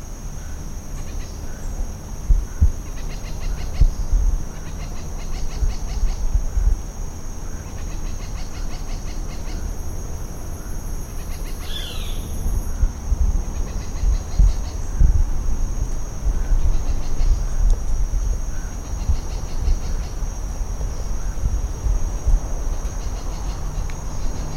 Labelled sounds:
Guayaquil Woodpecker (Campephilus gayaquilensis)
- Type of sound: alarm call